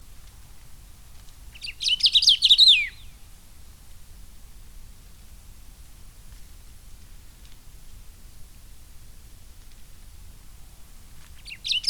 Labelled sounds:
Black-throated Saltator (Saltatricula atricollis)
- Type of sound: song
- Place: Chapada dos Guimaraes, Mato Grosso, Brazil
- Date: 2005-07-19 07:30
- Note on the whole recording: ID certainty 100%. (Archiv. tape 371 side A track 29 seq. A)